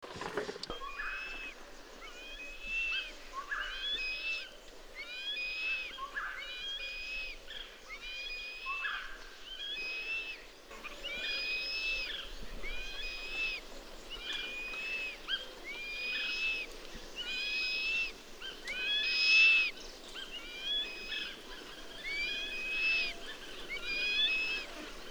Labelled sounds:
African Harrier-Hawk (Polyboroides typus)
- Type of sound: flight call, song
- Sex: female, male
- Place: Niokolo-Koba National Park, Tambacounda, Tambacounda, Senegal
- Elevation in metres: 70
- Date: 2007-02-06 08:30